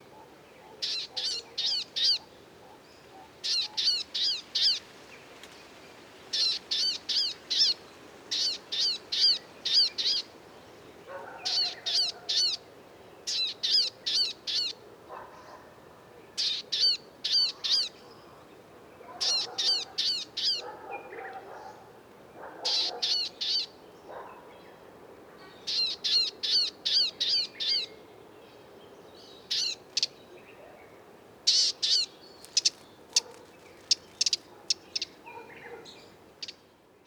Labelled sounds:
Variable Sunbird (Cinnyris venustus)
- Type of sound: call
- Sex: male
- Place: Chisipite, Harare, Zimbabwe
- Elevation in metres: 1500
- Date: 1995-04-02 07:00